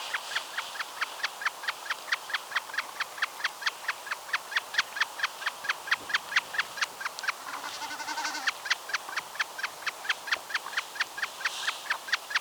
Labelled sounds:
Common Snipe (Gallinago gallinago)